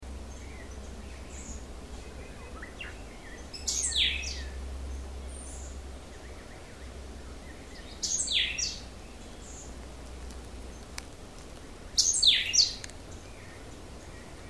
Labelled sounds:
Orange-billed Nightingale-Thrush (Catharus aurantiirostris)
- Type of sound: song
- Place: Montitlán, Cuauhtémoc Municipality, Colima, Colima, Mexico
- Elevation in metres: 2000
- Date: 2021-04-18 10:00
- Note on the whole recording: hábitat de pino encino